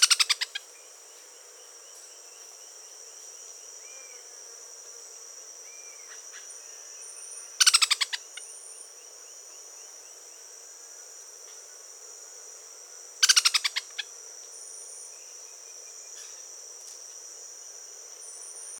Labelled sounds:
Sepia-capped Flycatcher (Leptopogon amaurocephalus)
- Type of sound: call